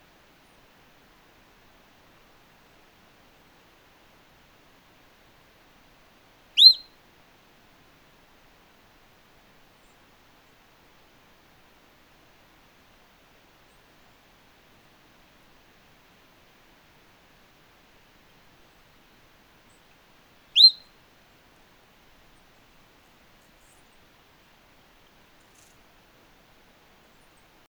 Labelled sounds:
Sierran Elaenia (Elaenia pallatangae)
- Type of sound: call